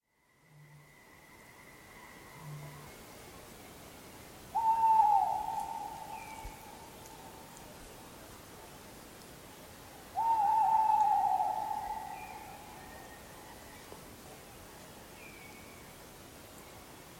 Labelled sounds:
Tawny Owl (Strix aluco)
- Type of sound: call, song
- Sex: female, male
- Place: Gmina Twardogóra (near Nowa Wieś Goszczańska), Oleśnica County, Lower Silesian Voivodeship, Poland
- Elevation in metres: 130
- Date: 2014-04-06 20:00
- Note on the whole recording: Song of male and call of female; Reduced noise, intervals between vocalizations not shortened; Habitat: ponds